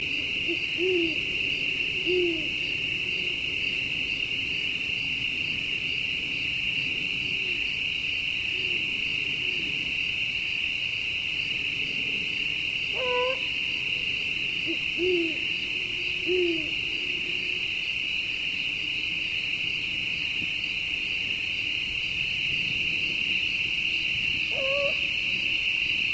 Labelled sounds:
Great Horned Owl (Bubo virginianus)
- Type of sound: call
- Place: Windy Gap, San Gabriel Mountains, Los Angeles County, California, United States
- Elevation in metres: 1600
- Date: 2015-09-30 22:43